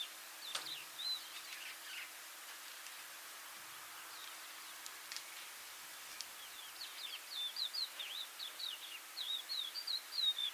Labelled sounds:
Crested Lark (Galerida cristata)
- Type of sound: song